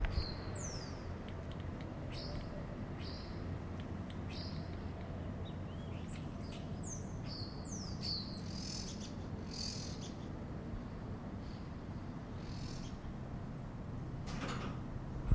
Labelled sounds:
Common Starling (Sturnus vulgaris)
- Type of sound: song
- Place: Villa Pueyrredón, Comuna 12, Buenos Aires, Argentina
- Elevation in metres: 30
- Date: 2017-10-25 06:51